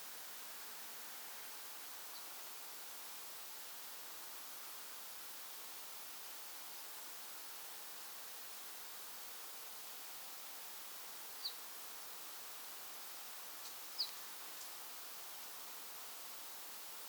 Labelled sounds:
Ortolan Bunting (Emberiza hortulana)
- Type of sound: nocturnal flight call
- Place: Ida Gerhard, Netherlands
- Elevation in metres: 10
- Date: 2022-08-23 05:08